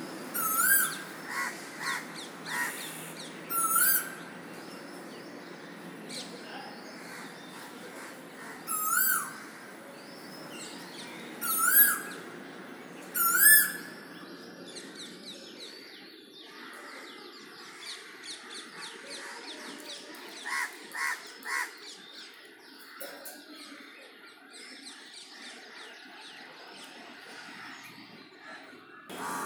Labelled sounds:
Asian Koel (Eudynamys scolopaceus)